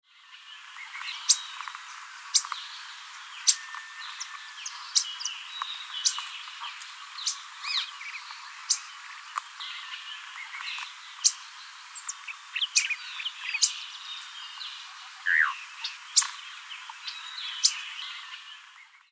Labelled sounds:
Green-winged Pytilia (Pytilia melba)
- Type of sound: call
- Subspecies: belli
- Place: Gembe Foothills, Kenya
- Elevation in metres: 1445
- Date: 2017-03-26 15:00